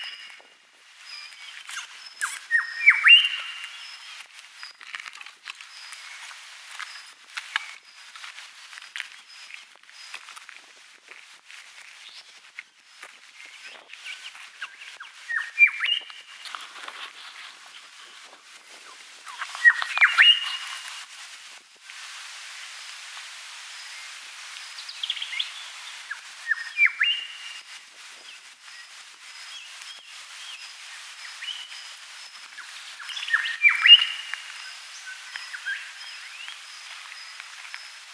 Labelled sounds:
Grey Shrikethrush (Colluricincla harmonica)
- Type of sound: song